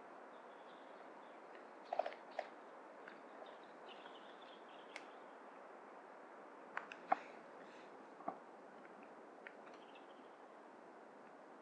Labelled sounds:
White-backed Woodpecker (Dendrocopos leucotos)
- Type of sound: drumming